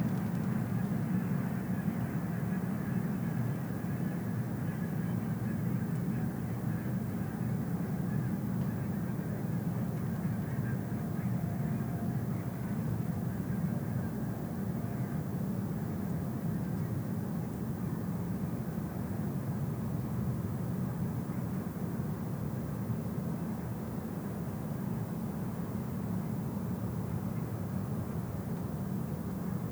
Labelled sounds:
Barnacle Goose (Branta leucopsis)
- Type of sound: flight call